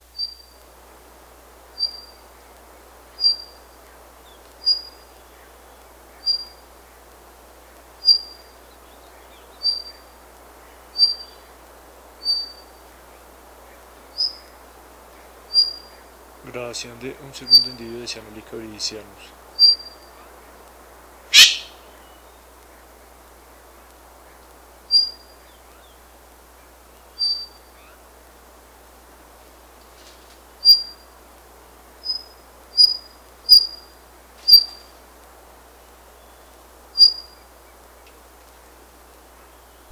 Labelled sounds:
Black-collared Jay (Cyanolyca armillata)
- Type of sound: call
- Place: Reserva La Montaña, Alto Quindío, Salento, Quindío, Colombia
- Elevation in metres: 2800
- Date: 2008-08-01 07:15
- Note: OHM035B 2445